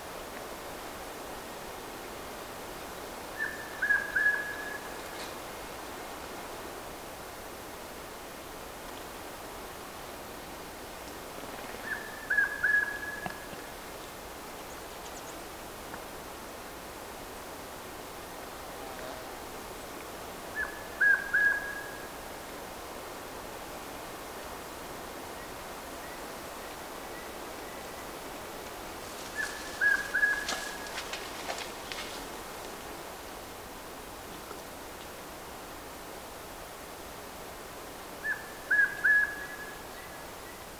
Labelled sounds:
Tawny Antpitta (Grallaria quitensis)
- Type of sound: song